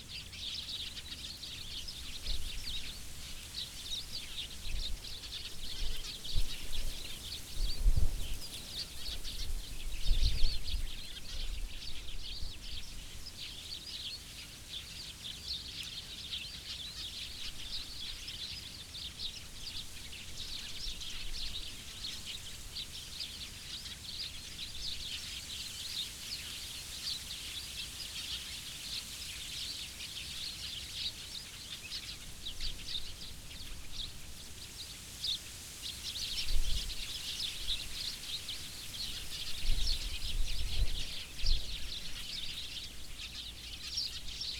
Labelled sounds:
Eurasian Tree Sparrow (Passer montanus)
- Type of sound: call